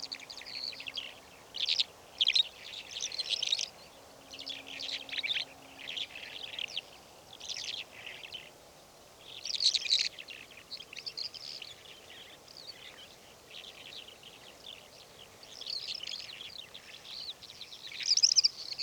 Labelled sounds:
Calandra Lark (Melanocorypha calandra)